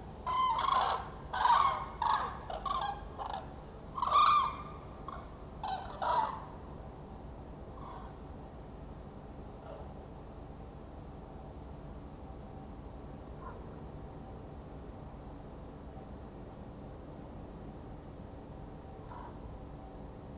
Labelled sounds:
Common Crane (Grus grus)
- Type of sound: nocturnal flight call